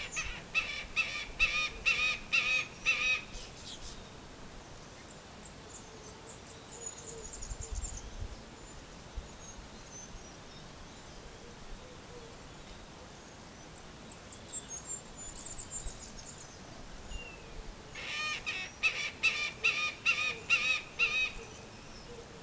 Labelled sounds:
White-tailed Hawk (Geranoaetus albicaudatus)